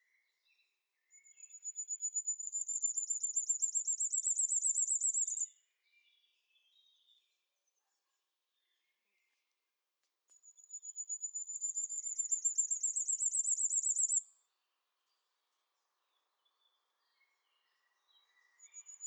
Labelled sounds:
Common Firecrest (Regulus ignicapilla)
- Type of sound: song
- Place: Rochefort-en-Yvelines, Yvelines, Île-de-France, France
- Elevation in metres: 110
- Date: 2020-05-16 21:00